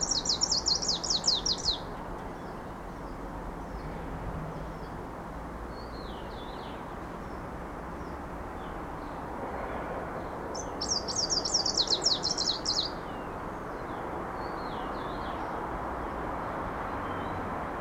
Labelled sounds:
Greenish Warbler (Phylloscopus trochiloides)
- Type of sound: song